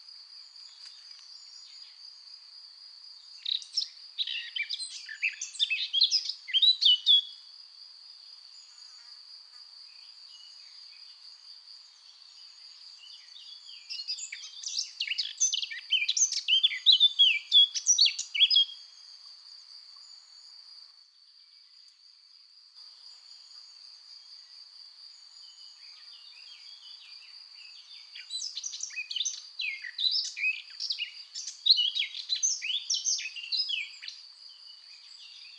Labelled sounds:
Eurasian Blackcap (Sylvia atricapilla)
- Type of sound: song